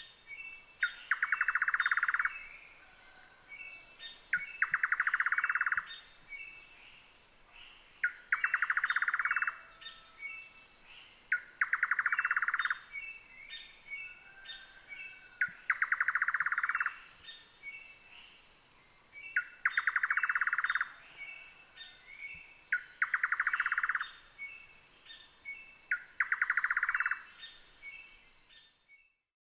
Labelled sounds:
Madagascar Nightjar (Caprimulgus madagascariensis)
- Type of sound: song